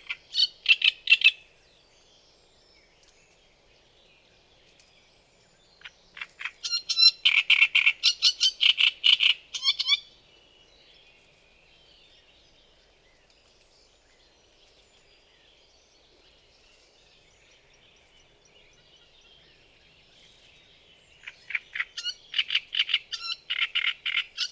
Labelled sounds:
Great Reed Warbler (Acrocephalus arundinaceus)
- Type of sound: song